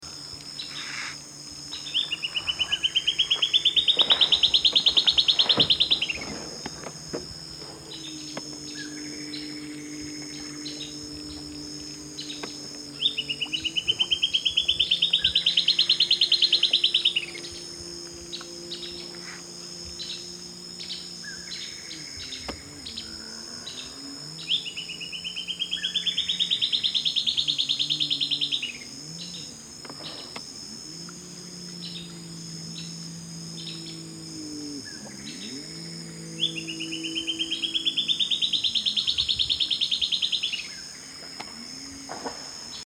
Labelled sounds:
Silvered Antbird (Sclateria naevia)
- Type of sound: song
- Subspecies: argentata
- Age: adult
- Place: San Ignacio, José Miguel de Velasco, Santa Cruz Department, Bolivia
- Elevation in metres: 170
- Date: 2020-11-08 17:00